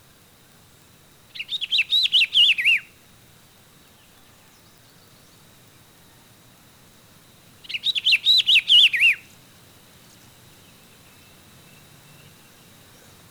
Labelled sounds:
Rufous-browed Peppershrike (Cyclarhis gujanensis)
- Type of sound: song